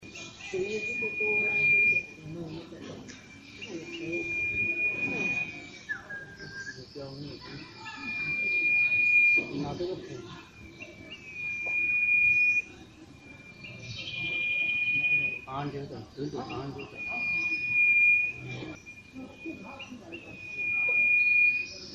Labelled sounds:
Common Iora (Aegithina tiphia)
- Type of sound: song
- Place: Xishuangbanna Daizuzizhizhou, Yunnan Sheng, China
- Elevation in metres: 550
- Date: 2018-11-17 13:30